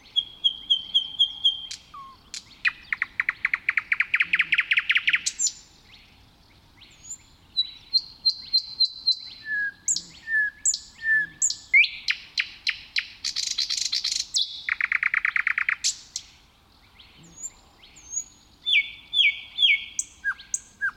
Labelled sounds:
Thrush Nightingale (Luscinia luscinia)
- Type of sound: song